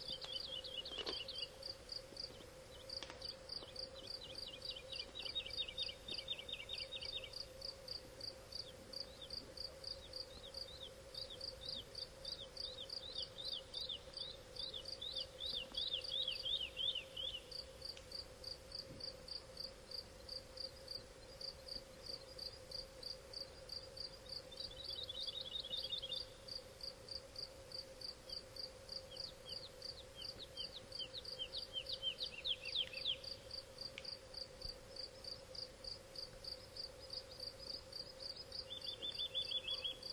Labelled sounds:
Woodlark (Lullula arborea)
- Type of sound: song